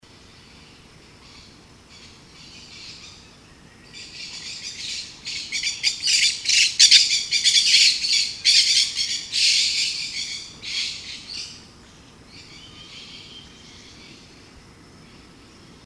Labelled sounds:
Maroon-bellied Parakeet (Pyrrhura frontalis)
- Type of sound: flight call
- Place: Boa Nova wet forest, Bahia, Brazil
- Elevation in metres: 800
- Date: 1999-05-12 07:15